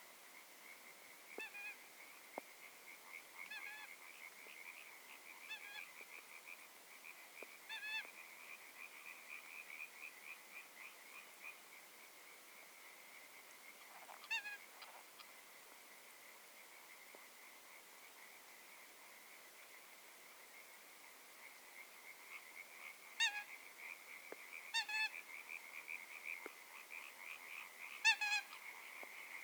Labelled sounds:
Eurasian Coot (Fulica atra)